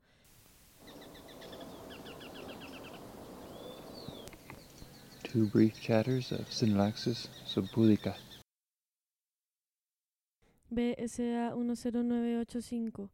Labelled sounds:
Silvery-throated Spinetail (Synallaxis subpudica)
- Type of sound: song
- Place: Cundinamarca, Tabio, Finca Agua Caliente, 1Km al oeste de Tabio, Colombia
- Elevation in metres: 2600
- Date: 1993-12-30